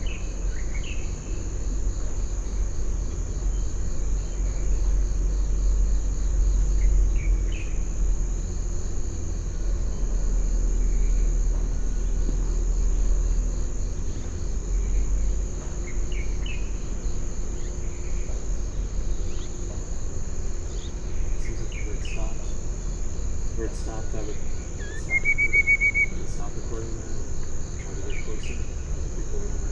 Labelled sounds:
Rufous-capped Babbler (Cyanoderma ruficeps)
- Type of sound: song